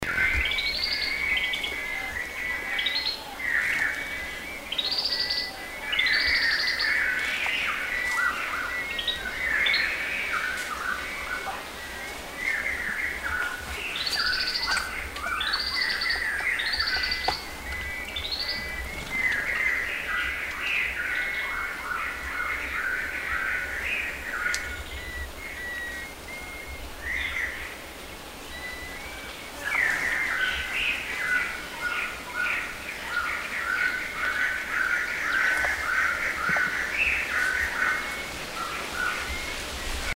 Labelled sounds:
White-crested Laughingthrush (Garrulax leucolophus)
- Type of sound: song
- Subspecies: belangeri
- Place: Bo Nok bird blind, Phetchaburi, Thailand
- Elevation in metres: 100
- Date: 2012-01-23